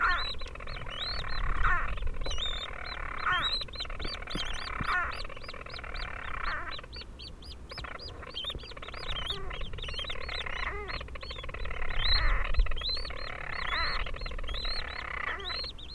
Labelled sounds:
European Storm Petrel (Hydrobates pelagicus)
- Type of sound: call, song
- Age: adult, juvenile
- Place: Arrondissement de Brest (near Le Conquet), Finistere, Brittany, France
- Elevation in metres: 0
- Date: 2022-08-05 04:19